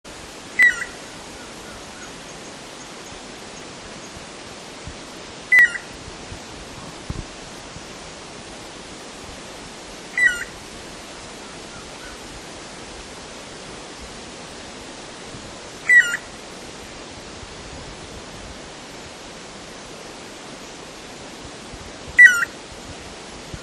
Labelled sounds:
Red-and-white Antpitta (Grallaria erythroleuca)
- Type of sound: Call
- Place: Pillahuata, Manu Road, Peru
- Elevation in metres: 2400
- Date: 2006-04-28 7:00